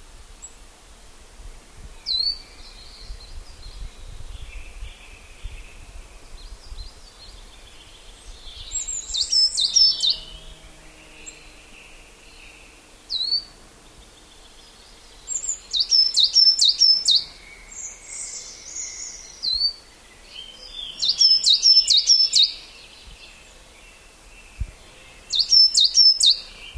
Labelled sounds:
Coal Tit (Periparus ater)